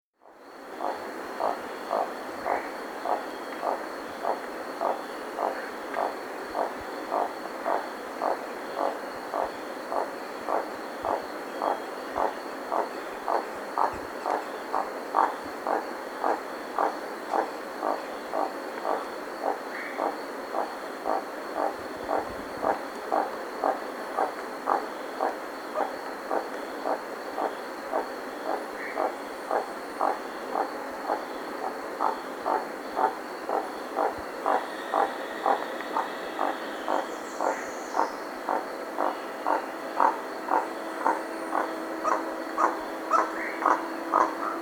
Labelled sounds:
Crimson-rumped Toucanet (Aulacorhynchus haematopygus)
- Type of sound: song
- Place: Bosque Bremen, Quindio, Colombia
- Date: 2010-01-03 10:40